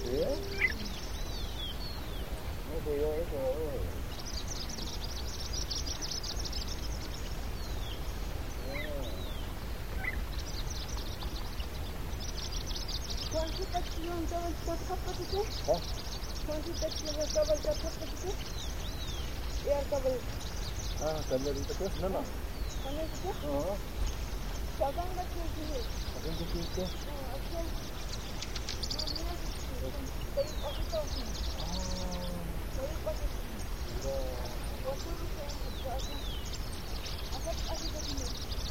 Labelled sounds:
Huayco Tinamou (Rhynchotus maculicollis)
- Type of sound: song